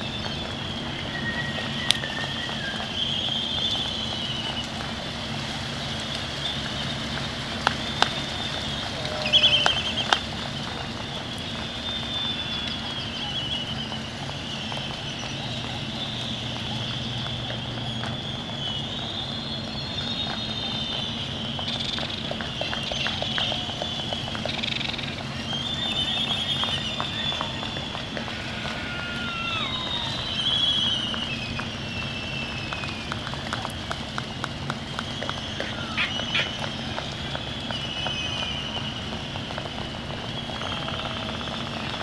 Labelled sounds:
Laysan Albatross (Phoebastria immutabilis)